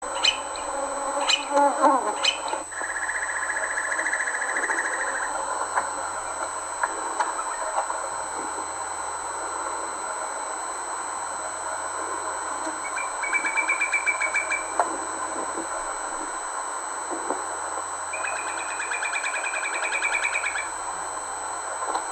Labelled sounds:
Eurasian Whimbrel (Numenius phaeopus)
- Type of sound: call, song
- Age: adult
- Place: Abyysky District, Sakha Republic, Russian Federation
- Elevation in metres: 60
- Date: 2004-07-03 10:30
- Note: Taken from a video file of a bird shot by I. Fedorov